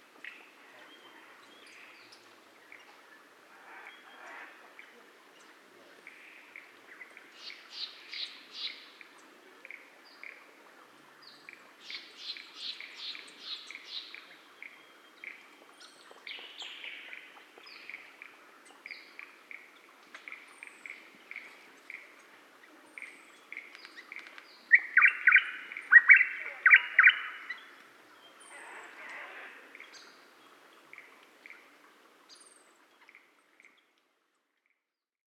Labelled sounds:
White-eared Honeyeater (Nesoptilotis leucotis)
- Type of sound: song